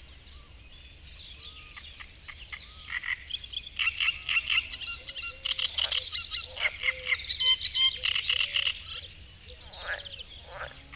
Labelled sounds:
Marsh Frog (Pelophylax ridibundus)
- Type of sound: advertisement call